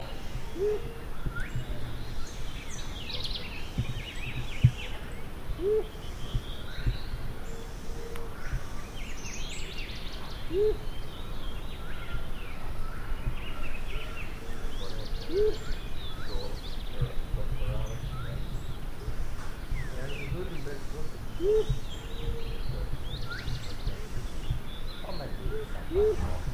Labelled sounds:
Whooping Motmot (Momotus subrufescens)
- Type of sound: song
- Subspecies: argenticinctus
- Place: Reserva Jorupe, Urraca Lodge and surroundings, Macara, Loja, Ecuador
- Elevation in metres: 650
- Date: 2020-02-09 11:00